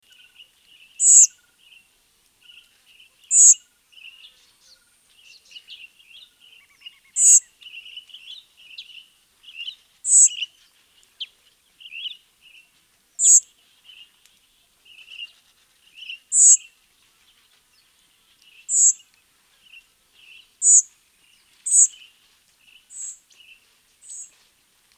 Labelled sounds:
African Grey Flycatcher (Melaenornis microrhynchus)
- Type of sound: call
- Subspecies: neumanni
- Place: Negele - Soda Road, 11 km west of Hudet, Ethiopia
- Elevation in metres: 850
- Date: 2015-01-05 09:50
- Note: begging? calls from an immature bird associated with the pair in XC278358, after they had calmed down from the Owlet playback and were moving around normally